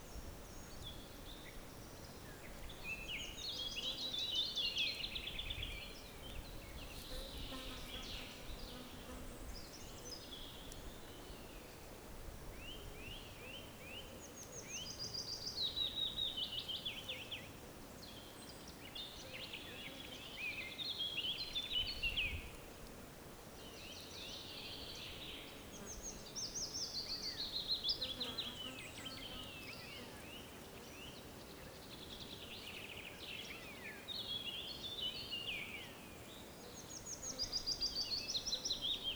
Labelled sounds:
Willow Warbler (Phylloscopus trochilus)
- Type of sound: song